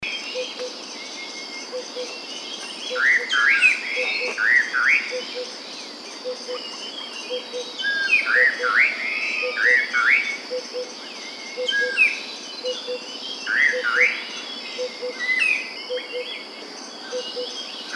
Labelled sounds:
Oriental Cuckoo (Cuculus optatus)
- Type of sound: song
- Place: Kwanghua (nr Fireflies), Zhuqi Township, Chiayi County, Taiwan
- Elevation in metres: 1200
- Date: 2014-05-03 11:23
- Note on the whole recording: [Rusty Laughingthrush singing on this track is uploaded separately as XC188246]